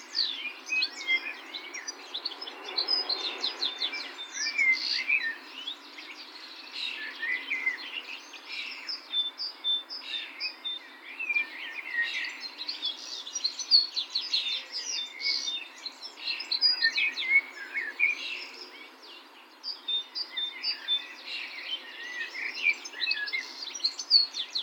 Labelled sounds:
European Goldfinch (Carduelis carduelis)